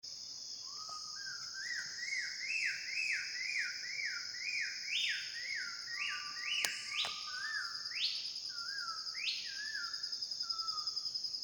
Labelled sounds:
Screaming Piha (Lipaugus vociferans)
- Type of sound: call
- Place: Pôrto Acre, Porto Acre, State of Acre, Brazil
- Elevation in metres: 150
- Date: 2018-08-08 06:30